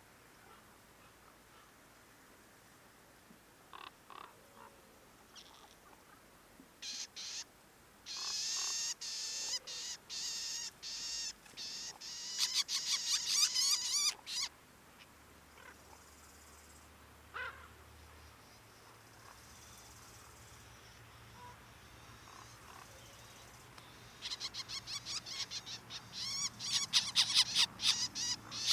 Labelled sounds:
Red-backed Shrike (Lanius collurio)